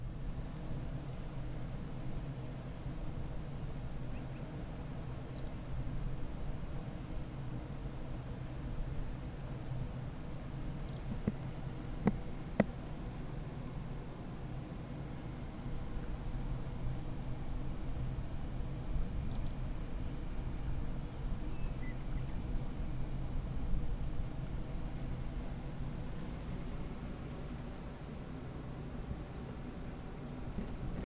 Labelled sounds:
Vesper Sparrow (Pooecetes gramineus)
- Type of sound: call
- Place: Kevin Rim, Toole County, Montana, United States
- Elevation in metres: 1200
- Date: 2015-08-10 07:03